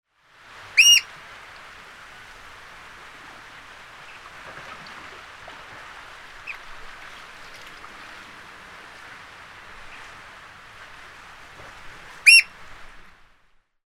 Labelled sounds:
Blackish Oystercatcher (Haematopus ater)
- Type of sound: call
- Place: Paracas peninsula, Ica, Peru
- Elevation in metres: 220
- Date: 2016-12-06